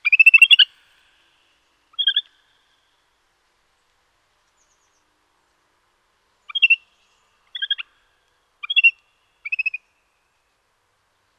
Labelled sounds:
Little Grebe (Tachybaptus ruficollis)
- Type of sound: alarm call